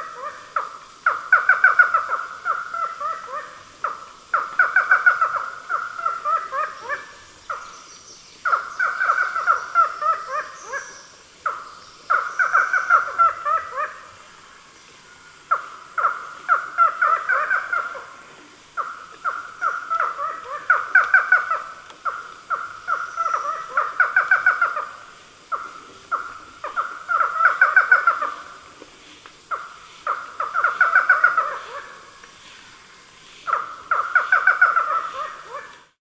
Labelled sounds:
Cryptic Forest Falcon (Micrastur mintoni)
- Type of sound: call